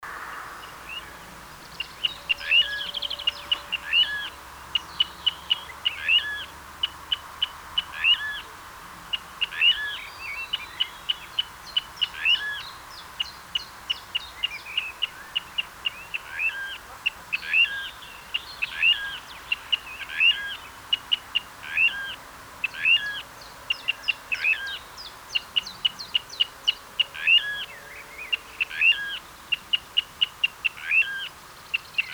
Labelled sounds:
Little Ringed Plover (Charadrius dubius)
- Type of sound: call
- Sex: female, male
- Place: Wieliszew (near Janówek Pierwszy), Legionowo County, Masovian Voivodeship, Poland
- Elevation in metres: 70
- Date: 2013-04-19 18:00
- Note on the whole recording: Main call it is the male calling from the ground, background the alerted 2 pares